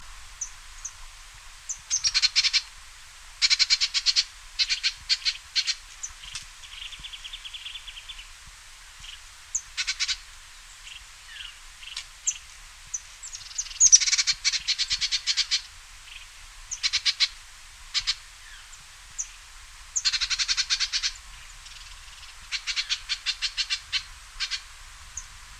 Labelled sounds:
Bridled Titmouse (Baeolophus wollweberi)
- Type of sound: call
- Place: Madera Canyon area, AZ, United States
- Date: 2007-02-16 08:40
- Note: ID certainty 100%. (Archiv. tape 500 side A track 187 seq. A)